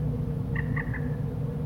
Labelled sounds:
Common Moorhen (Gallinula chloropus)
- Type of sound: flight call
- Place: Troyes, Aube, Grand Est, France
- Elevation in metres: 120
- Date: 2018-10-31 01:30